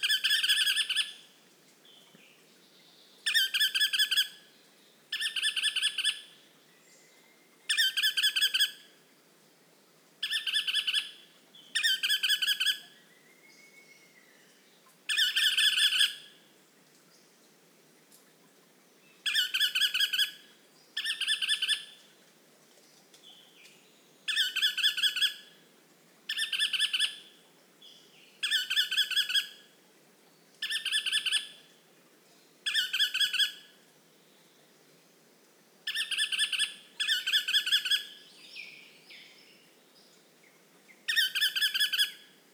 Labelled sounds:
White-eyed Foliage-gleaner (Automolus leucophthalmus)
- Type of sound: song